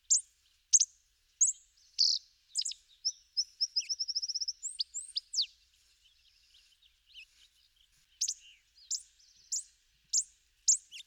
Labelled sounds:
Botteri's Sparrow (Peucaea botterii)
- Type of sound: song